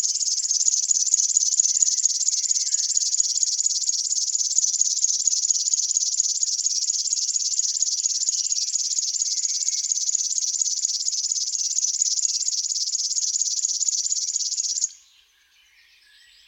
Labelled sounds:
River Warbler (Locustella fluviatilis)
- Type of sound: song